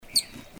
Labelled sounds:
Blue-throated Mountaingem (Lampornis clemenciae)
- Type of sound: call
- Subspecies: bessophilus
- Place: Portal, Arizona, United States
- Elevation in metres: 1400
- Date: 2009-05-13 05:17
- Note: one chirp call, given in flight